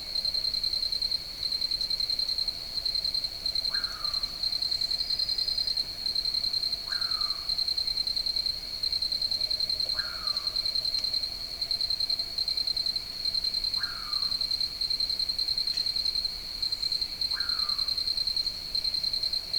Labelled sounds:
Ocellated Poorwill (Nyctiphrynus ocellatus)
- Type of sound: song